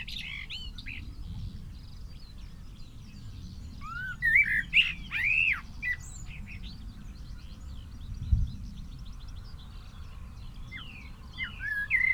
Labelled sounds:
Common Blackbird (Turdus merula)